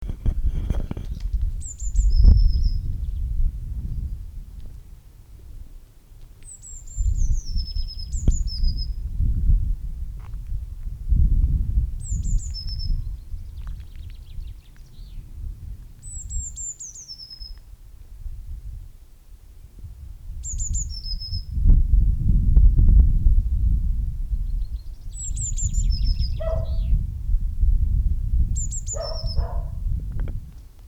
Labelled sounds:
Eurasian Blue Tit (Cyanistes caeruleus)
- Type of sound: song
- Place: North Norfolk District (near Holt), Norfolk, England, United Kingdom
- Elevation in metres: 60
- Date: 2015-03-27 13:30